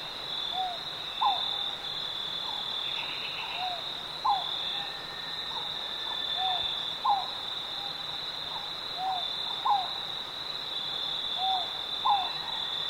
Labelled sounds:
Luzon Hawk-Owl (Ninox philippensis)
- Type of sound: song